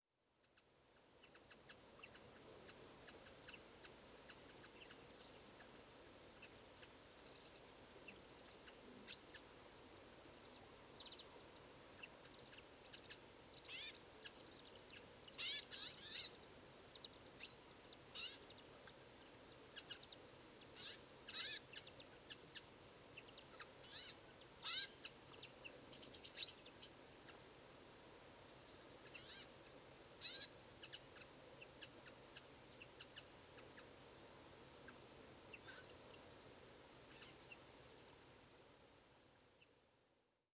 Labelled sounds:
Brambling (Fringilla montifringilla)
- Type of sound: call, flight call
- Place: Landsort, Nynäshamn Municipality, Stockholms län, Sweden
- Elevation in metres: 10
- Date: 2023-10-23 07:30